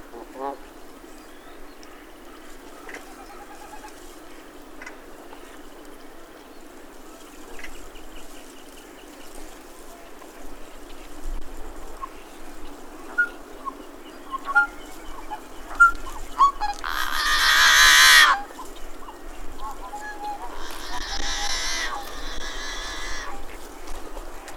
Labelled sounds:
Yellow-headed Blackbird (Xanthocephalus xanthocephalus)
- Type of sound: song